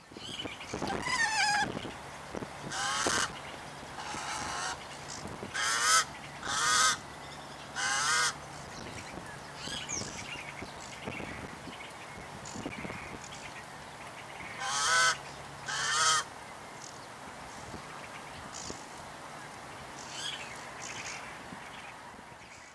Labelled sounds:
Pied Crow (Corvus albus)
- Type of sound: call
- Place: Technopôle, Dakar, Senegal
- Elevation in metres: 0
- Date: 2014-01-12 11:00
- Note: Recorded after it landed on a lamp post nearby; first a "funny" trumpeting call, then usual scolds. Fairly windy conditions